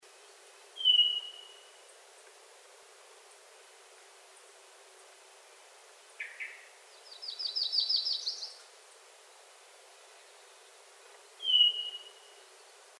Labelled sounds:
Hermit Thrush (Catharus guttatus)
- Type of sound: flight call
- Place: Southwest Harbor, ME, United States
- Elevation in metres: 25
- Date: 2010-07-13